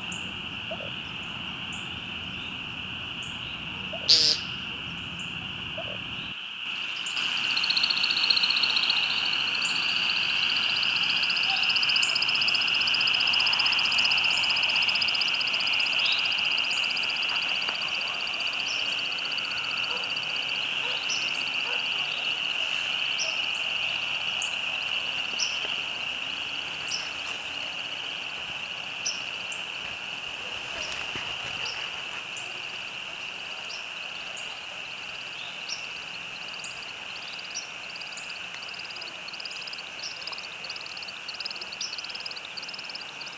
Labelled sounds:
American Woodcock (Scolopax minor)